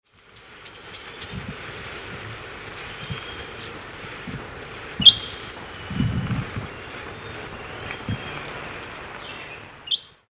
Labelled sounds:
Black-headed Tody-Flycatcher (Todirostrum nigriceps)
- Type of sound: call
- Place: Pichincha: Río Silanche N Simón Bolívar, Ecuador
- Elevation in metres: 480
- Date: 1996-01-06 12:20